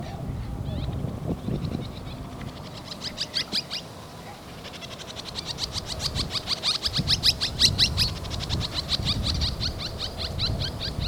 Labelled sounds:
Scissor-tailed Kite (Chelictinia riocourii)
- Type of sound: call
- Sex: female, male
- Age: adult
- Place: Mairi (near Maiduguri), Jere, Borno, Nigeria
- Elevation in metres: 320
- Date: 2022-02-21 16:30
- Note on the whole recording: Vocalization while interacting in flight. Group of six hovering continuously over a dry Sahel savanna livestock grazing Land in a city suburb. Dominant tree species are Balanites and Faidherbia